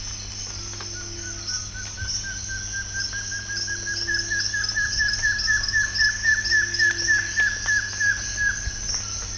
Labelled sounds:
Buff-throated Woodcreeper (Xiphorhynchus guttatus)
- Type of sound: song
- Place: Cocha Cashu Biological Station, Manu National Park, Peru
- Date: 2001-09-11
- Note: single song. Habitat: Evergreen lowland forest, Flood plain forest. Ref: CC7A126